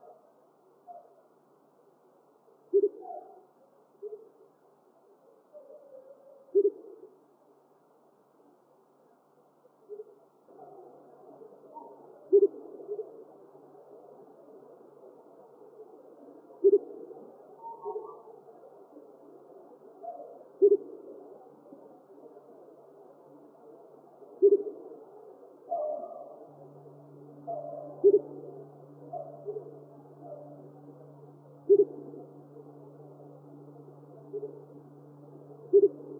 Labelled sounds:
Andean Motmot (Momotus aequatorialis)
- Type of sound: song